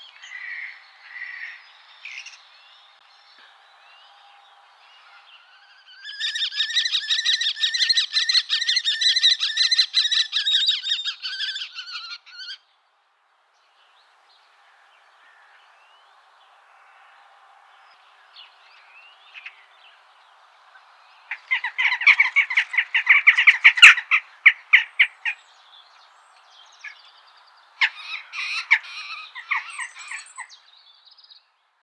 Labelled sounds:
Common Kestrel (Falco tinnunculus)